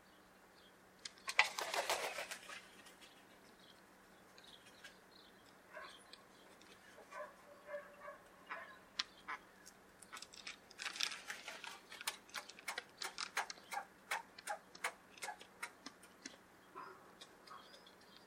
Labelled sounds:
Hooded Crow (Corvus cornix)